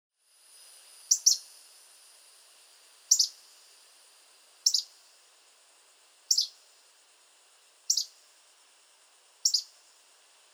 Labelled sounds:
Northern Cardinal (Cardinalis cardinalis)
- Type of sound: call
- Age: juvenile
- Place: Black Point Wildlife Drive, Merritt Island NWR, Florida, United States
- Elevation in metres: 0
- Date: 2013-07-16 12:32
- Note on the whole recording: tailess and barely out of nest